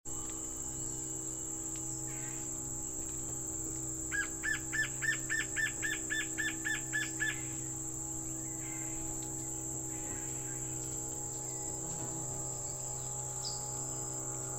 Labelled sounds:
Black-crested Antshrike (Sakesphorus canadensis)
- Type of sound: song
- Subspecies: intermedius
- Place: Inírida, Guainía, Colombia
- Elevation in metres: 90
- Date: 2017-02-14 08:00
- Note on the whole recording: In secondary forest along the stream